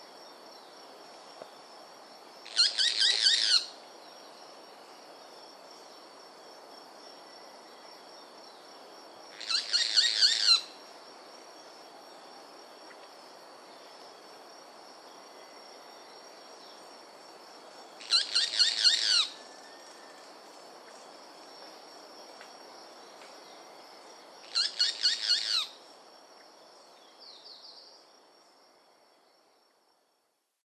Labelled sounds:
Boat-billed Flycatcher (Megarynchus pitangua)
- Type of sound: uk